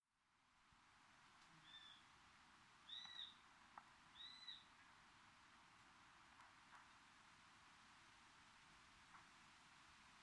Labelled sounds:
Eurasian Sparrowhawk (Accipiter nisus)
- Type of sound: begging call
- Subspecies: nisus
- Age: juvenile
- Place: Cork City, County Cork, Ireland
- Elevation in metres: 20
- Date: 2020-07-20 17:15
- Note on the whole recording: Begging calls from at least one unseen juvenile Eurasian Sparrowhawk from a small copse of trees, which traditionally holds a breeding pair. Some unavoidable interference due to the leaves of the trees rustling in the wind, which even editing couldn't completely resolve. Noise reduction applied, notch filter below 500Hz and some slight amplification: I could have amplified the recording more, but it would also have amplified the rustling leaves